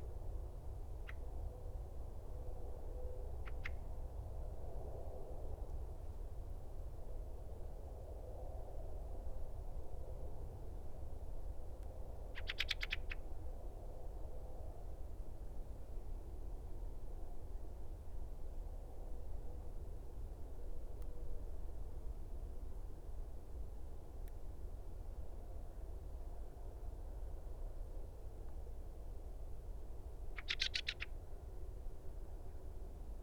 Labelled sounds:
Fieldfare (Turdus pilaris)